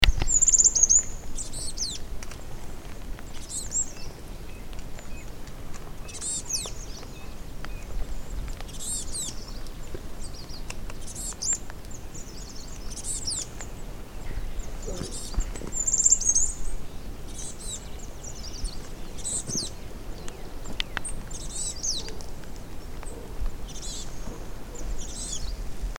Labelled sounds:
Grey Crested Tit (Lophophanes dichrous)
- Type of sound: call
- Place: Mandala Road, Arunachal Pradesh, India
- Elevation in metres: 3000
- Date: 2012-04-20 13:00
- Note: This is a relatively quiet song/call, recorded from a few meters distance. I am not 100% sure that the louder song phrase (which appears at the beginning and then at c16second is this species. There were other species of tit present in the flock. Coniferous forest